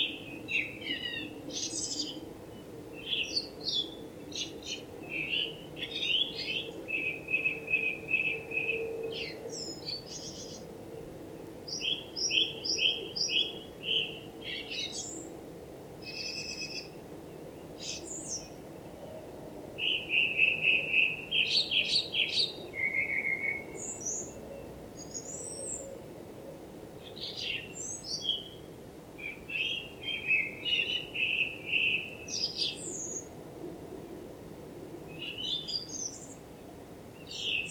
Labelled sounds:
Song Thrush (Turdus philomelos)
- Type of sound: song